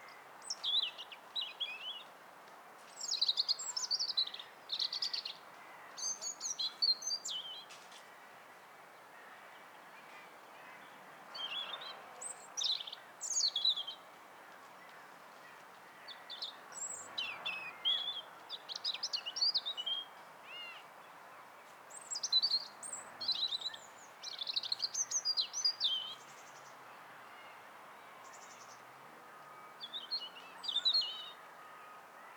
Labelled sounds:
European Robin (Erithacus rubecula)
- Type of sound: song